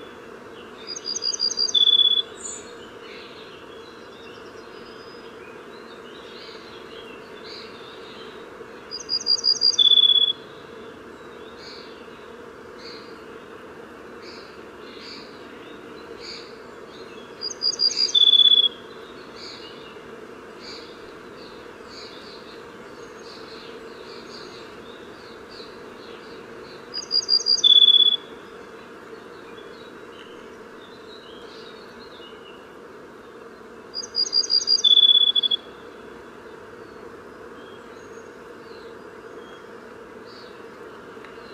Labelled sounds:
Ortolan Bunting (Emberiza hortulana)
- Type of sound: song